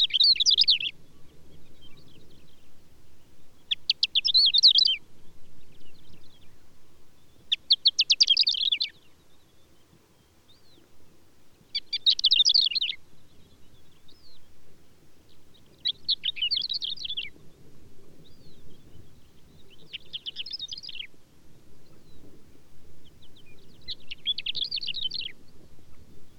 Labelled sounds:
Greater Short-toed Lark (Calandrella brachydactyla)
- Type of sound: song